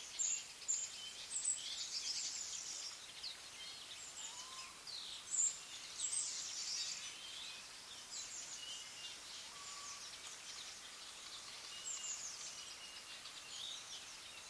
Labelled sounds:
Short-toed Treecreeper (Certhia brachydactyla)